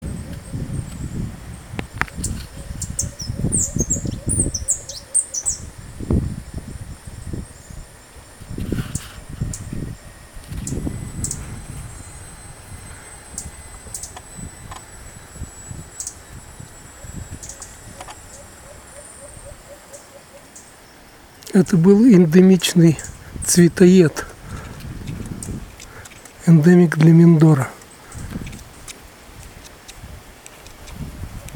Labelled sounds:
Scarlet-collared Flowerpecker (Dicaeum retrocinctum)
- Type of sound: song
- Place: Puerto Galera, Oriental Mindoro, MIMAROPA, Philippines
- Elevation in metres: 340
- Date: 2016-10-25 08:00